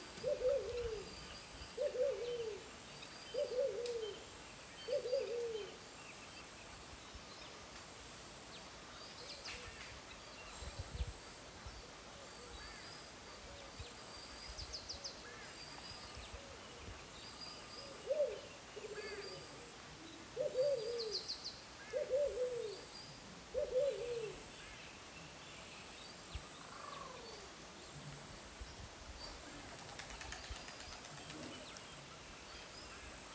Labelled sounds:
Mourning Collared Dove (Streptopelia decipiens)
- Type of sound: song
- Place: Kilalinda, Tsavo, Makueni County, Kenya
- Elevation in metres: 500
- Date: 2023-08-27 07:09
- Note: Bird singing in thorn tree by river in arid thorn and commiphora bush, flies away. Recording amplified and high pass filter applied using Audacity